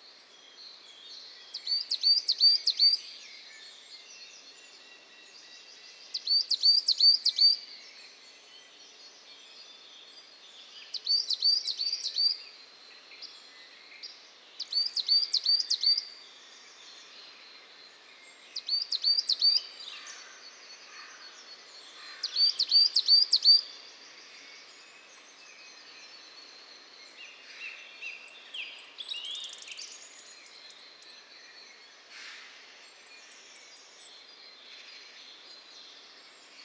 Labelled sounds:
Coal Tit (Periparus ater)